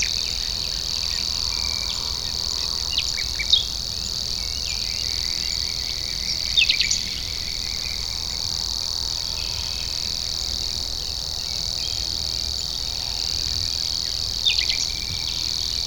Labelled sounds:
Savi's Warbler (Locustella luscinioides)
- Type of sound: song